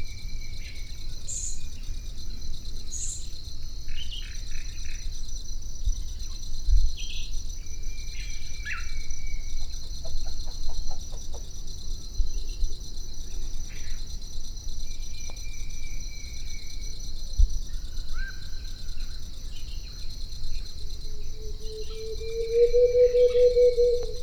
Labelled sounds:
Variegated Antpitta (Grallaria varia)
- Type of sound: song